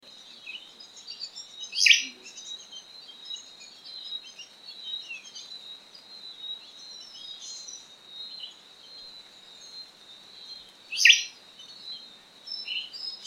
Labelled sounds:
Common Square-tailed Drongo (Dicrurus ludwigii)
- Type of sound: call
- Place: Dlinza Forest Nature Reserve, Kwazulu-Natal, South Africa
- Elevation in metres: 550
- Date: 2018-12-28 07:10